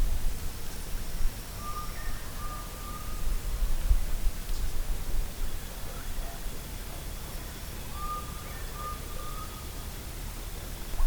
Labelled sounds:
Undulated Tinamou (Crypturellus undulatus)
- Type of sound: song
- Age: adult
- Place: Sede campestre da ADUFG, Hidrolândia, Goiás, Brazil
- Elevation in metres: 750
- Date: 2023-06-24 10:05
- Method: in the hand